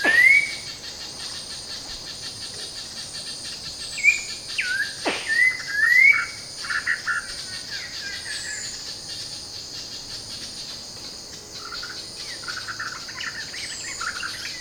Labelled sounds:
Tanzanian Illadopsis (Illadopsis distans)
- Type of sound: song